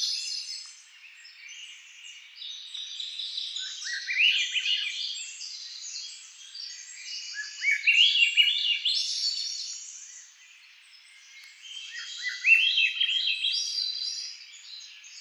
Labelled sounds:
Swainson's Thrush (Catharus ustulatus)
- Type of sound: song